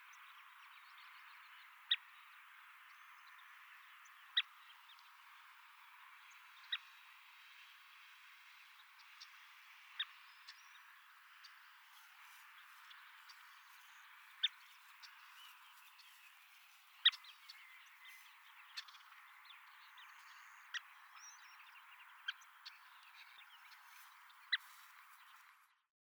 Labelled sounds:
Scissor-tailed Flycatcher (Tyrannus forficatus)
- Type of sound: call